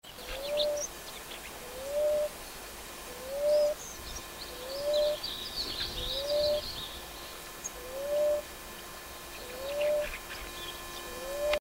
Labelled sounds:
Common Ground Dove (Columbina passerina)
- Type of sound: song
- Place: Kerr Wildlife Management Area, Kerr County, Texas, United States
- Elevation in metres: 650
- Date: 2013-06-28 14:30